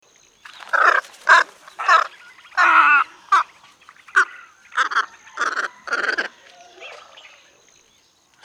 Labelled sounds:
Squacco Heron (Ardeola ralloides)
- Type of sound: call
- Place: Lake Awassa, Ethiopia
- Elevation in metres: 1700
- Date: 2015-01-09 06:40
- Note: calls from an adult bird flushing down the lake shore